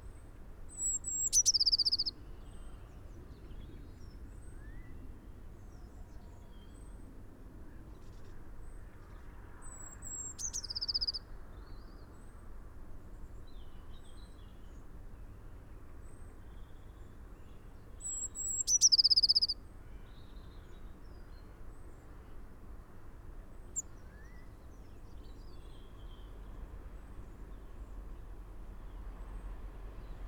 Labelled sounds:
Eurasian Blue Tit (Cyanistes caeruleus)